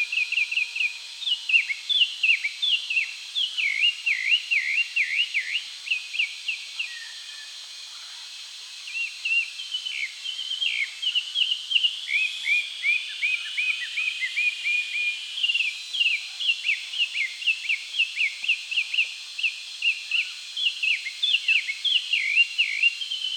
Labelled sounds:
Bearded Scrub Robin (Cercotrichas quadrivirgata)
- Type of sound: song